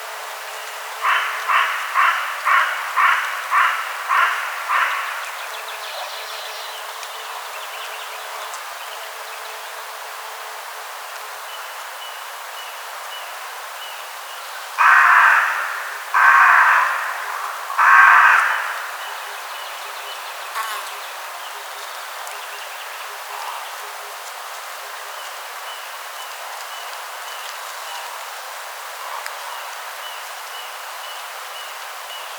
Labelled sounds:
Carrion Crow (Corvus corone)
- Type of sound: call
- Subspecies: orientalis
- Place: Baikal Ringing Station, Tankhoy, Irkutsk, Russian Federation
- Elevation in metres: 440
- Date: 2018-06-09 11:47